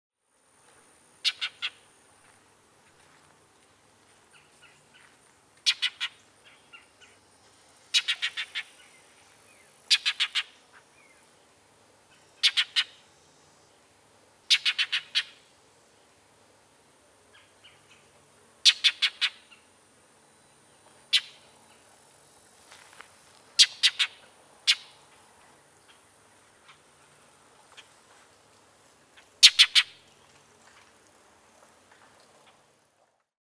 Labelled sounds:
Northern Mockingbird (Mimus polyglottos)
- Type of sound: call
- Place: Orlando Wetlands, Christmas, Orange County, Florida, United States
- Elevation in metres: 0
- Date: 2015-09-26 11:04